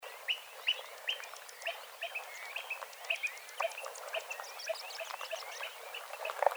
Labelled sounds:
Black-breasted Hillstar (Oreotrochilus melanogaster)
- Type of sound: call, chase call
- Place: Mirador area N Ondores, Lago Junin, Junin dept., Peru
- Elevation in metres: 4100
- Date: 2010-05-28 11:30
- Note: Natural chase calls from birds near a patch of the Asteraceae flowers they favor, amid arid temperate puna and rocks by lakeshore